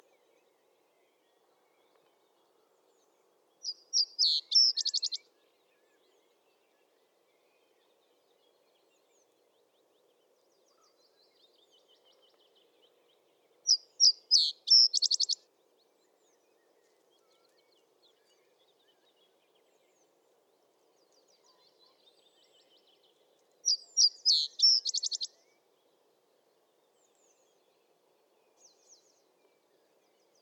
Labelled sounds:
Common Reed Bunting (Emberiza schoeniclus)
- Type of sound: song
- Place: Lough Boora, County Offaly, Ireland
- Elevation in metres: 50
- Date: 2022-05-28 07:30